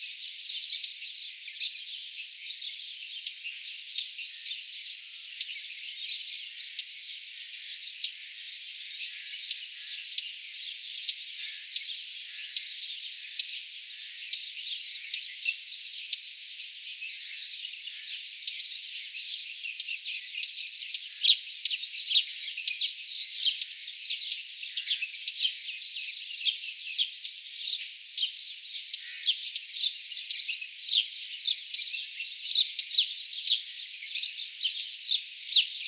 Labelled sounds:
Lesser Whitethroat (Curruca curruca)
- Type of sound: call
- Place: Al Mamzar Park, Dubai, United Arab Emirates
- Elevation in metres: 0
- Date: 2016-03-19 09:00